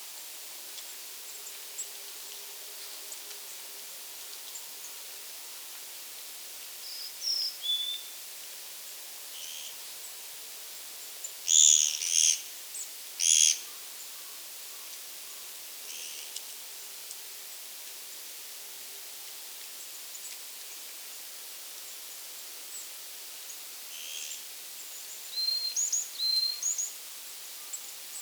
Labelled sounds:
Varied Tit (Sittiparus varius)